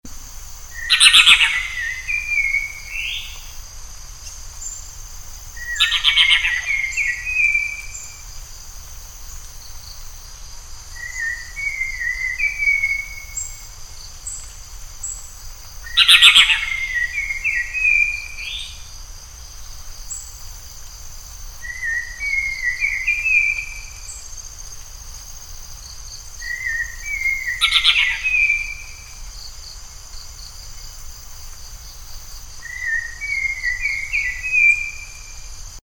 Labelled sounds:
Red-bearded Bee-eater (Nyctyornis amictus)
- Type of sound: song
- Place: Mului, Gunung Lumut Protection Forest, East Kalimantan, Borneo, Indonesia
- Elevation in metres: 380
- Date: 2005-04-06
- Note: Early morning. Bird perched in young tree along path through hutan adat